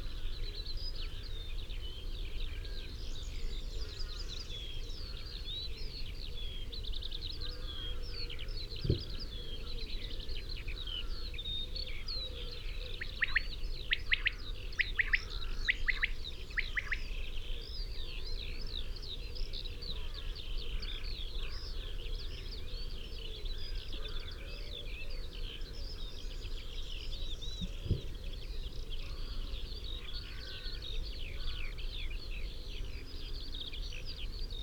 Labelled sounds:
Common Quail (Coturnix coturnix)
- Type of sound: song